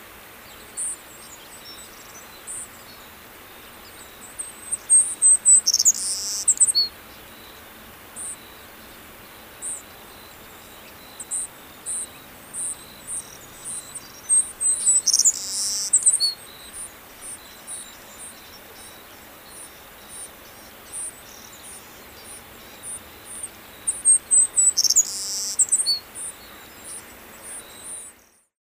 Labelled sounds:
Savannah Sparrow (Passerculus sandwichensis)